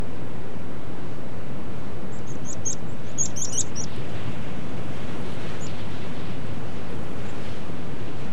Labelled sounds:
European Rock Pipit (Anthus petrosus)
- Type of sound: flight call
- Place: Derrynafinnia, County Cork, Ireland
- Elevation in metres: 10
- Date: 2021-05-03 8:00